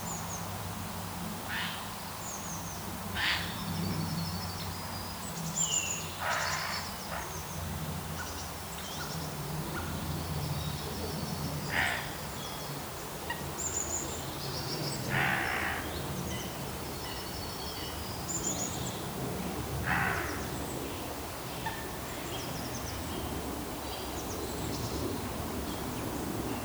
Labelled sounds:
Eurasian Jay (Garrulus glandarius)
- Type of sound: call, subsong
- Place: Rhein-Kreis Neuss (near Neuss), Düsseldorf, Nordrhein-Westfalen, Germany
- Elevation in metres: 40
- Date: 2023-03-11 15:00
- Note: highpass 600Hz, normalization